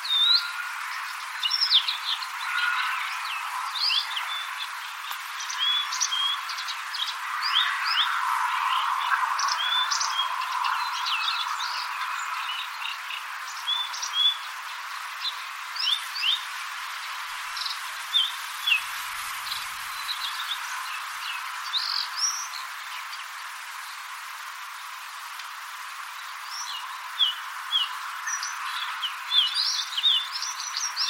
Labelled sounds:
Blyth's Reed Warbler (Acrocephalus dumetorum)
- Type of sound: song